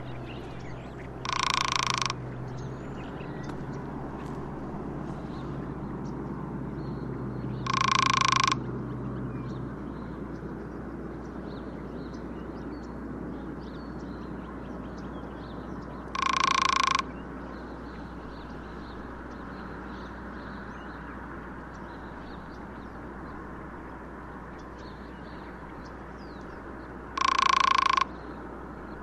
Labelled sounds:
Ladder-backed Woodpecker (Dryobates scalaris)
- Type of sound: drumming
- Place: Cibola, Arizona, United States
- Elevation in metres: 75
- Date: 2008-01-09 07:00